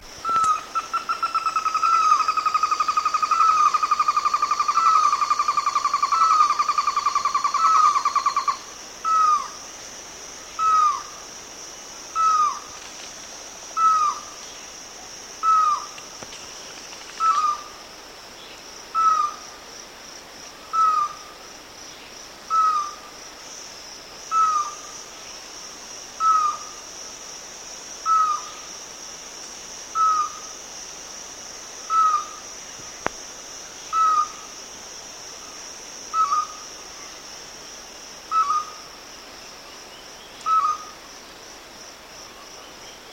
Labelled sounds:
Red-vented Barbet (Psilopogon lagrandieri)
- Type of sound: song
- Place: Ho Ke Go, Vietnam
- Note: Previously published on AVoCet as AV5546. Certainty: slightly less than 100%. ID determined by: presumably seen, does not match XC cuts and confirmation needed. GPS: for Ke Go, Threatened Birds of Asia. duetting Recorded June 14-19, 1994